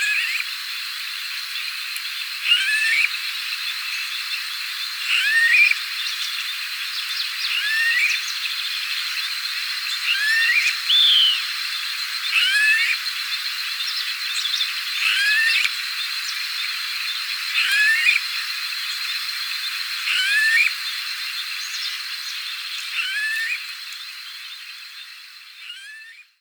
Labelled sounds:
Smooth-billed Ani (Crotophaga ani)
- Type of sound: song